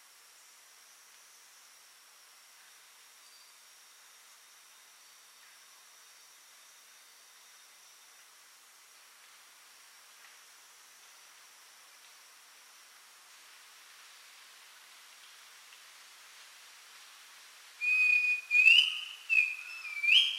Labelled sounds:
Brown-winged Schiffornis (Schiffornis turdina)
- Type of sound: song